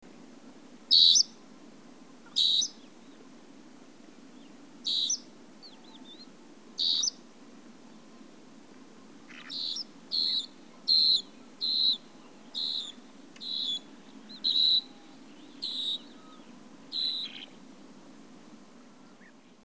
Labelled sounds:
Iberian Grey Shrike (Lanius meridionalis)
- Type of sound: call
- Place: Tajo - Salor (near Hinojal), Cáceres, Extremadura, Spain
- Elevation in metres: 380
- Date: 1995-07-03